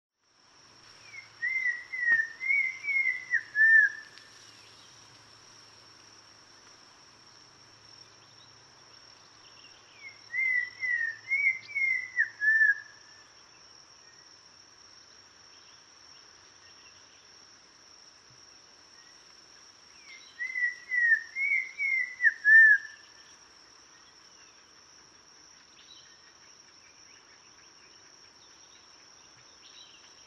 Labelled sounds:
Black-crowned Tchagra (Tchagra senegalus)
- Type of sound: song
- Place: Kurisa Moya, Tzaneen, Limpopo, South Africa
- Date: 2013-02-05 16:00